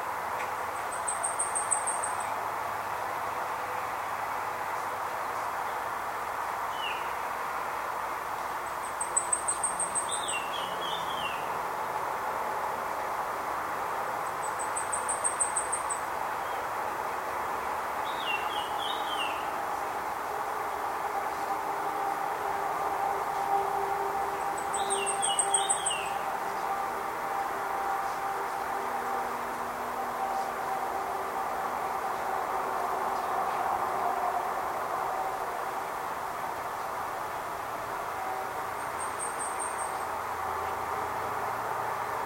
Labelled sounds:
Blackpoll Warbler (Setophaga striata)
- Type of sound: song